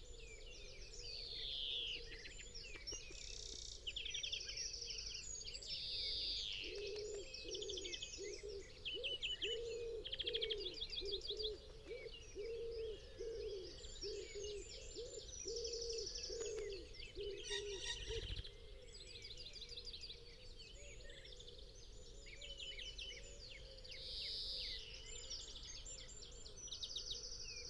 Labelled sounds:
European Greenfinch (Chloris chloris)
- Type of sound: song